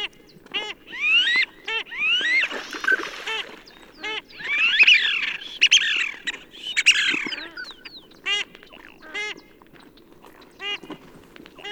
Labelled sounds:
Chiloe Wigeon (Mareca sibilatrix)
- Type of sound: call